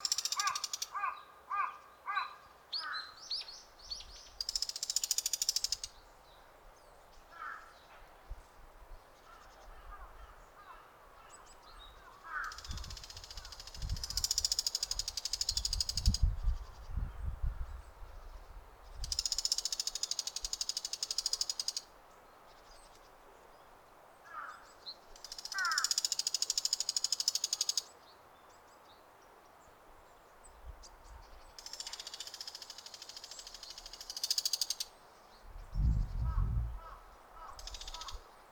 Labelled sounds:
Bull-headed Shrike (Lanius bucephalus)
- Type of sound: call
- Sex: female
- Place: Sakai, Osaka, Japan
- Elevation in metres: 30
- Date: 2020-02-21 11:12